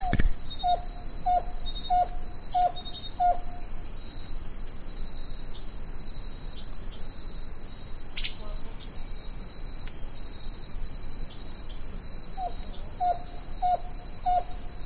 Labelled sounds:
White-lored Antpitta (Hylopezus fulviventris)
- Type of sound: song
- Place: Reserva Natural La Isla Escondida, Orito, Putumayo, Colombia
- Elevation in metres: 850
- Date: 2018-02-10 18:00